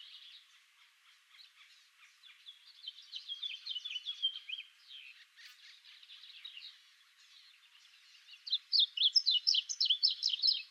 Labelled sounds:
Varied Bunting (Passerina versicolor)
- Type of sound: song